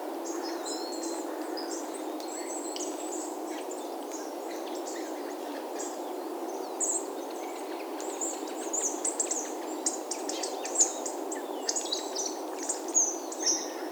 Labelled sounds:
Hawfinch (Coccothraustes coccothraustes)
- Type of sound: call, song
- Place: Oberried Schlins - Bludesch, Walgau, Vorarlberg, Austria
- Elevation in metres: 600
- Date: 2021-02-15 09:15